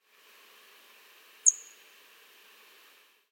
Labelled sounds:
Song Thrush (Turdus philomelos)
- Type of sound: nocturnal flight call
- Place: Bardanac (near Pessac), Gironde, Nouvelle-Aquitaine, France
- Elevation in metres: 30
- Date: 2021-09-24 03:30